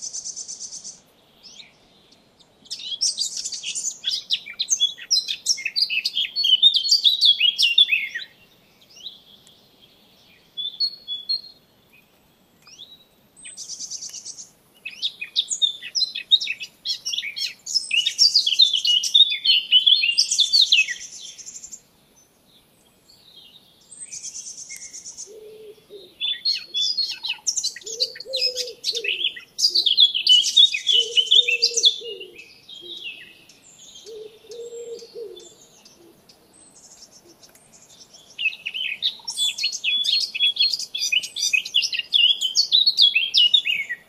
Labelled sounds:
Eurasian Blackcap (Sylvia atricapilla)
- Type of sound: song